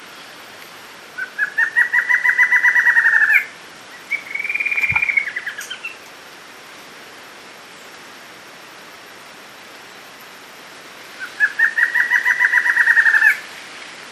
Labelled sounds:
Chestnut-backed Antshrike (Thamnophilus palliatus)
- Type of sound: song
- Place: Porto Franco, Maranhão Ecopousada Brasil, Brazil
- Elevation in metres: 280
- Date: 2019-07-13 11:41